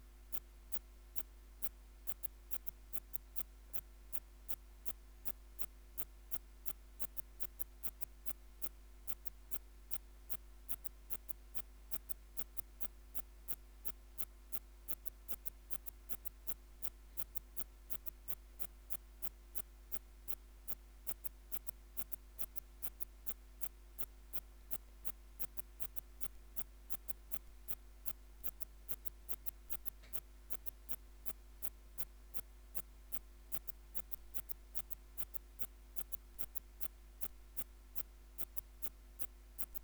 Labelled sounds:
Sickle-bearing Bush-cricket (Phaneroptera falcata)